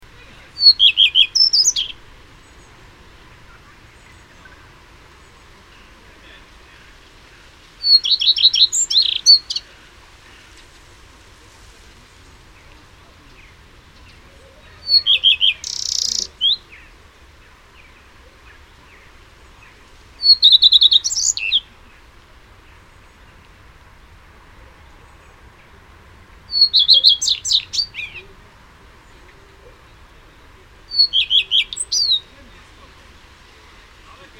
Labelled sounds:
Common Redstart (Phoenicurus phoenicurus)
- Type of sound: song
- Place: Fort Scar, Warsaw (Fort Blizne, Warszawa), Poland
- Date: 2012-06-03 15:00